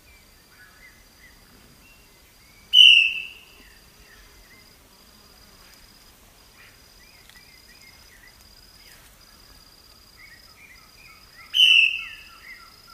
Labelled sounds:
Brown Tinamou (Crypturellus obsoletus)
- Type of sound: call